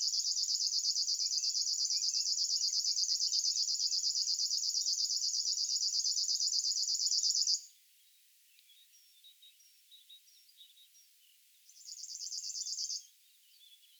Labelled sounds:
River Warbler (Locustella fluviatilis)
- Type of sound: song